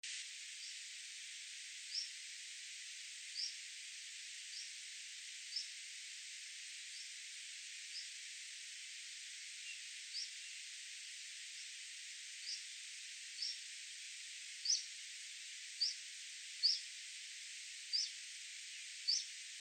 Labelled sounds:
Common Chiffchaff (Phylloscopus collybita)
- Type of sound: call
- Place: augsburg-siebentischwald-ehem. behringer hof, Germany
- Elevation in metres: 500
- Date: 2017-03-10 16:00